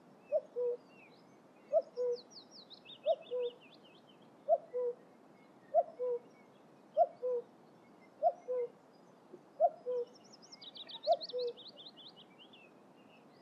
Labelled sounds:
Common Cuckoo (Cuculus canorus)
- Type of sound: song
- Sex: male
- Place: Gmina Bystrzyca Kłodzka (near Klecienko), Kłodzko County, Lower Silesian Voivodeship, Poland
- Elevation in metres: 1200
- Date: 2022-05-11 6:30
- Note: wet meadow, sparse, small spruces